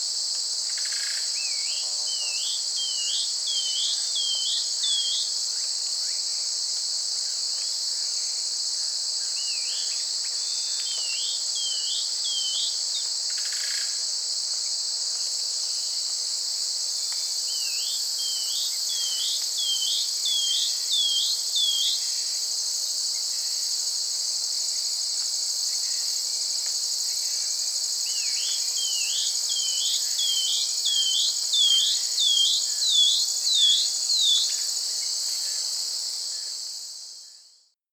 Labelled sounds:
Long-winged Antwren (Myrmotherula longipennis)
- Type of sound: song
- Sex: male
- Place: Reserva Natural Palmarí, Rio Javarí, AM, Brazil
- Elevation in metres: 80
- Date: 2020-10-10 08:00